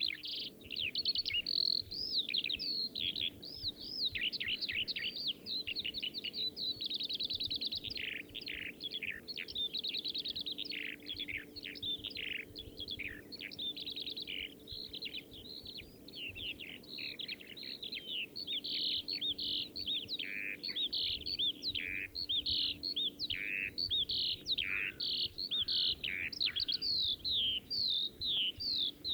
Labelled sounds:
Eurasian Skylark (Alauda arvensis)
- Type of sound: song